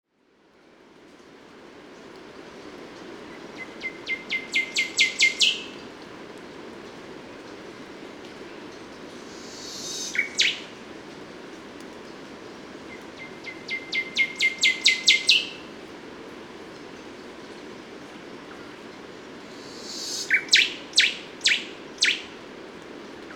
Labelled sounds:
Regent Whistler (Pachycephala schlegelii)
- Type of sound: song
- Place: Arfak Mountains, Vogelkop, Papua, Indonesia
- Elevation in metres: 1400
- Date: 2014-12-25 07:16
- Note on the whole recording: Rushing water in the background